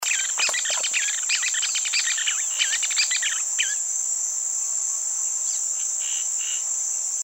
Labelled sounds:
Lesser Wagtail-Tyrant (Stigmatura napensis)
- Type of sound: duet, song
- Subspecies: napensis
- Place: Island in Napo downstream from Sacha Lodge, Ecuador
- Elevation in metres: 250
- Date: 2010-01-19 08:00
- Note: Response to playback from a pair in Tessaria thicket